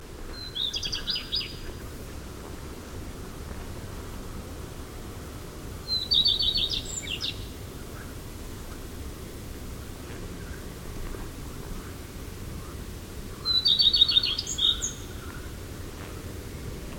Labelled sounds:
Common Redstart (Phoenicurus phoenicurus)
- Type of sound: song
- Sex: male
- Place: Cologny, Geneva, Switzerland
- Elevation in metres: 480
- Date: 1995-05-25 04:00
- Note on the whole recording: almost night song